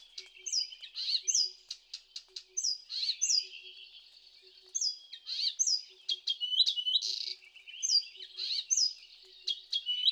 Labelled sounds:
Blyth's Reed Warbler (Acrocephalus dumetorum)
- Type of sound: song